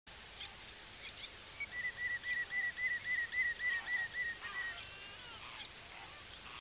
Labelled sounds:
Common Redshank (Tringa totanus)
- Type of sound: song
- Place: salinas de bonanza, sanlúcar de barrameda, cádiz, andalucía, Spain
- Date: 2016-08-07